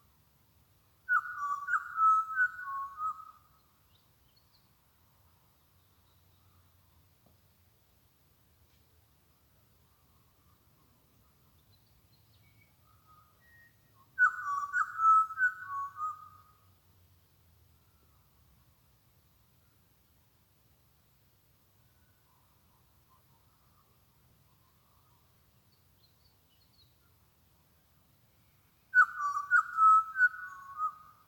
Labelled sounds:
Pied Butcherbird (Cracticus nigrogularis)
- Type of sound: call